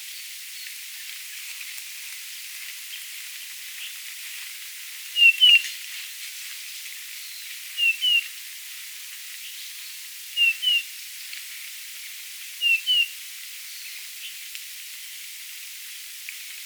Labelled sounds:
Grey-headed Bullfinch (Pyrrhula erythaca)
- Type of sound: call